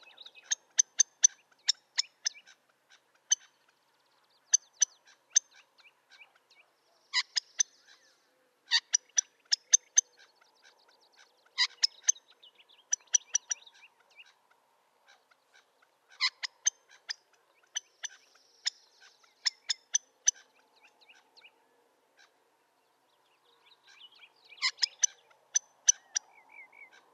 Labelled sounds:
Gambel's Quail (Callipepla gambelii)
- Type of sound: call